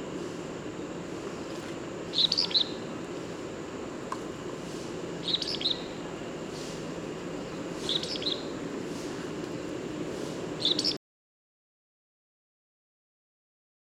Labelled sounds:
Black Bulbul (Hypsipetes leucocephalus)